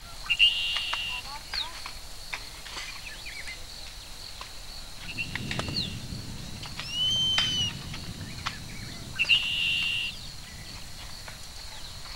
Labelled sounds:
Red-winged Blackbird (Agelaius phoeniceus)
- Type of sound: song
- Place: Tziscao, Chiapas, Mexico
- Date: 2003-04-12 10:00
- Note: ID certainty 100%. (Archiv. tape 166 side A track 13 seq. A)